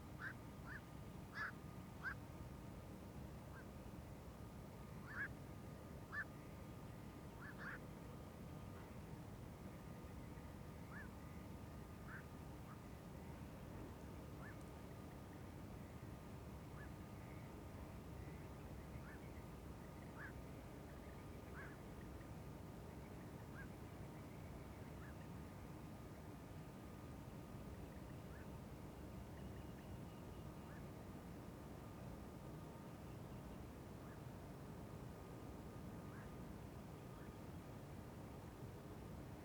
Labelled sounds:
Black-crowned Night Heron (Nycticorax nycticorax)